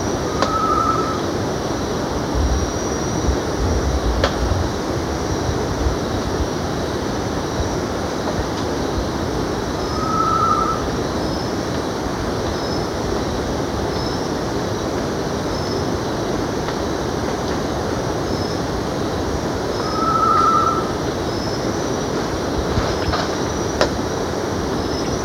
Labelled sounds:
Grey Tinamou (Tinamus tao)
- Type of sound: female song